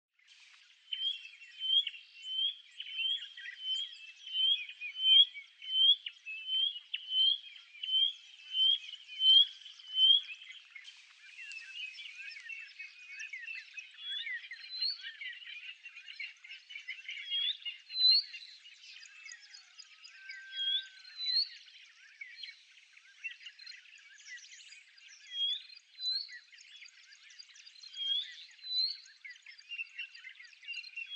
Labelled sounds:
Eastern Black-headed Batis (Batis minor)
- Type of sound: song
- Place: Same - Kisiwani road, Kilimanjaro, Tanzania
- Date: 2019-11-01 07:00